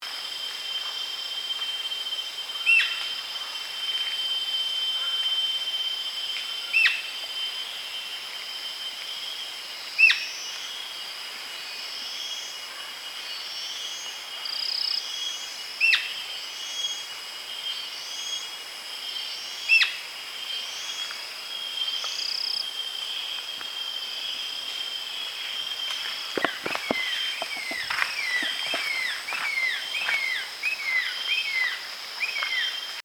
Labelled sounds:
Amazonian Royal Flycatcher (Onychorhynchus coronatus)
- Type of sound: call, song
- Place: Cristalino Jungle Lodge, Alta Floresta, Mato Grosso, Brazil
- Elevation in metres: 260
- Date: 2018-10-04 08:30
- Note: About 40ft away in terra firme, near presumed nest